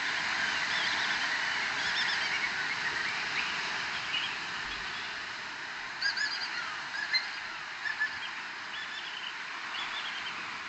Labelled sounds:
Barolo Shearwater (Puffinus baroli)